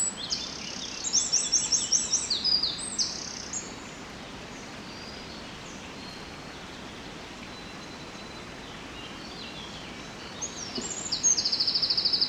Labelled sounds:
Eurasian Wren (Troglodytes troglodytes)
- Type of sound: song